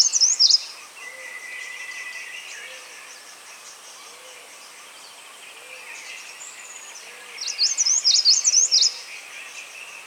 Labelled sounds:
Davison's Leaf Warbler (Phylloscopus intensior)
- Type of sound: song